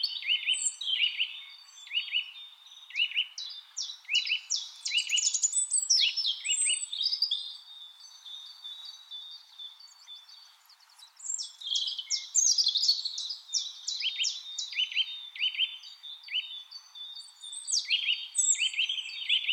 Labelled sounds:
Eurasian Nuthatch (Sitta europaea)